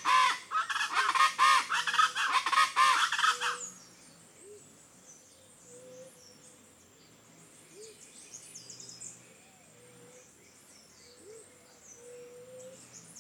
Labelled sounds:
Rufous-vented Chachalaca (Ortalis ruficauda)
- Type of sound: call